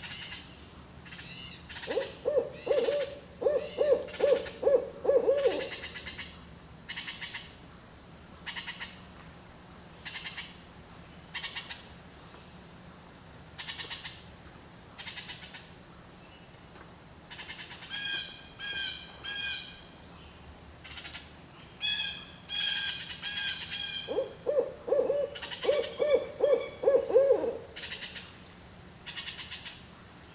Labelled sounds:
Barred Owl (Strix varia)
- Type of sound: call